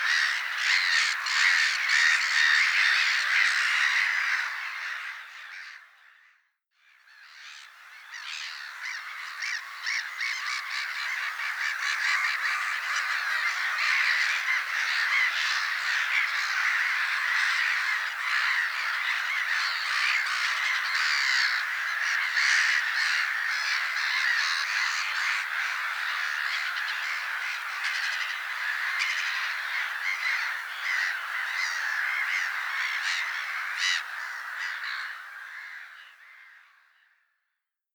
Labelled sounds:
Black-headed Gull (Chroicocephalus ridibundus)
- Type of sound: call